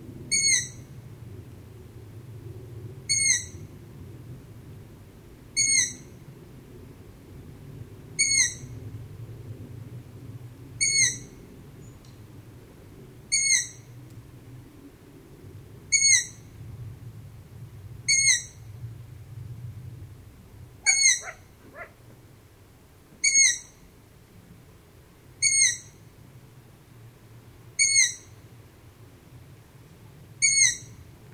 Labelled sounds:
Long-eared Owl (Asio otus)